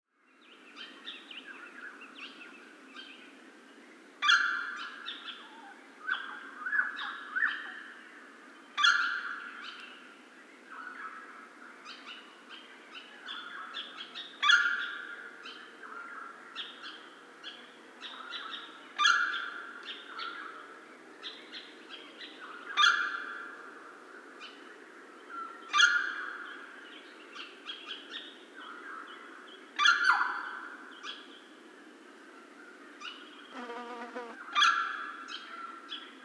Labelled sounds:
Noisy Friarbird (Philemon corniculatus)
- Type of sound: call
- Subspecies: monachus
- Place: Gilgai Wetland, Pilliga, New South Wales, Australia
- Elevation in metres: 220
- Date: 2020-06-28 08:00